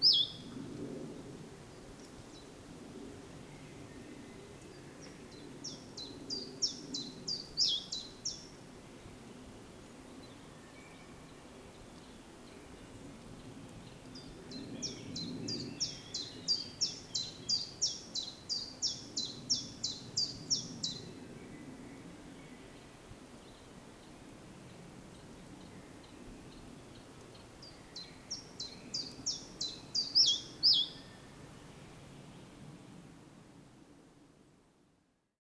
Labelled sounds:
Great Tit (Parus major)